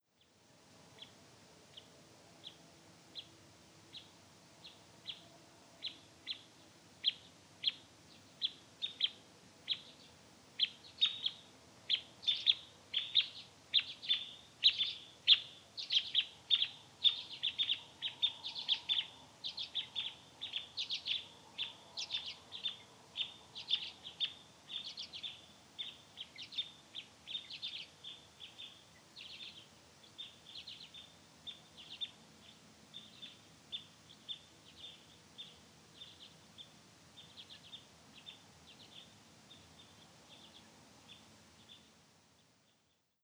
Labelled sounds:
Parrot Crossbill (Loxia pytyopsittacus)
- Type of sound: flight call
- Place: Åsmyran, Umeå, Västerbottens län, Sweden
- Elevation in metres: 50
- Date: 2022-01-09 09:00